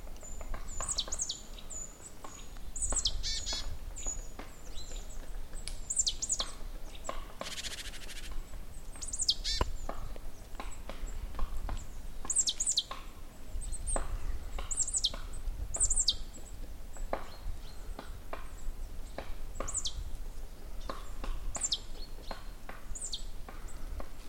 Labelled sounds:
Great Tit (Parus major)
- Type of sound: alarm call